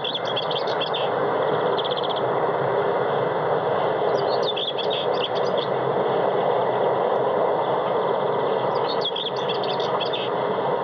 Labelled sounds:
Common Whitethroat (Curruca communis)
- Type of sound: song